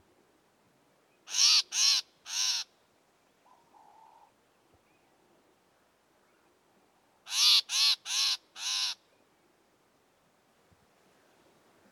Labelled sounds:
Southern Tchagra (Tchagra tchagra)
- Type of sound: alarm call